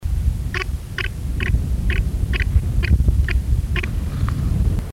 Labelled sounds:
Andean Goose (Chloephaga melanoptera)
- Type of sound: flight call
- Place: Jujuy: Laguna de Pozuelo, Argentina
- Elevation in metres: 3680
- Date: 2009-03-21 12:00
- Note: Tape ref. B 291